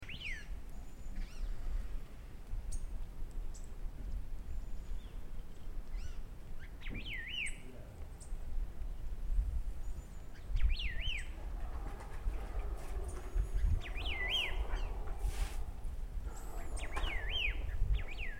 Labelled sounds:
Variegated Laughingthrush (Trochalopteron variegatum)
- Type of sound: call
- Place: Sarahan, Shimla, Himachal Pradesh, India
- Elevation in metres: 2200
- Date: 2012-12-22 06:30